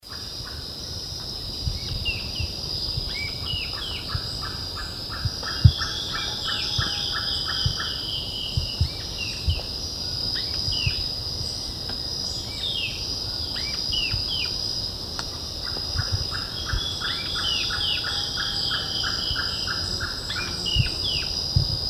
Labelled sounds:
Peruvian Warbling Antbird (Hypocnemis peruviana)
- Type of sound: call
- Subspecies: saturata
- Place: Napo: El Para, E of Archidona, Ecuador
- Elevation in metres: 800
- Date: 2002-07-15 08:00